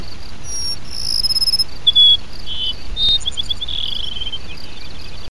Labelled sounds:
Cassin's Sparrow (Peucaea cassinii)
- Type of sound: song
- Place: Duck Lake Rd. near Dry Lake, Navajo County, Arizona, United States
- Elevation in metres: 1800
- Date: 2011-07-14 07:00
- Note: Influx of this species into northern Arizona that summer. Several males singing in the area